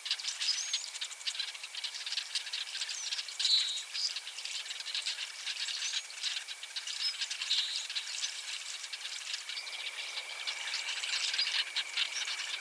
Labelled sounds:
Brewer's Blackbird (Euphagus cyanocephalus)